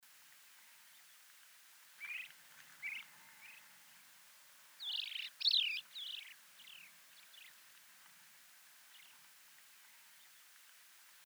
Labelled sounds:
Crested Lark (Galerida cristata)
- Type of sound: call
- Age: adult
- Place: Imiter, Tinghir Province, Drâa-Tafilalet, Morocco
- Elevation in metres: 1400
- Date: 2022-12-07 12:16